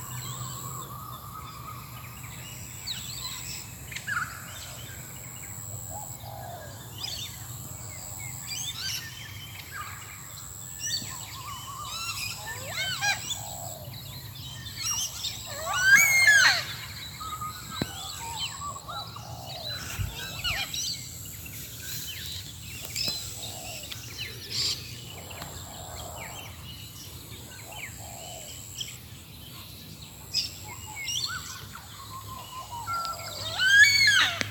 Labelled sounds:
Yellow-tailed Black Cockatoo (Zanda funerea)
- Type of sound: call